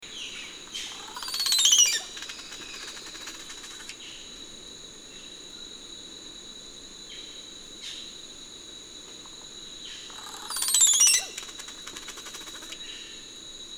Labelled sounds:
Crested Oropendola (Psarocolius decumanus)
- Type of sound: call, song
- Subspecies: maculosus
- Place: Collpa Chuncho, Tampopata, Madre de Dios, Peru
- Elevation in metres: 200
- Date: 2011-04-09 10:00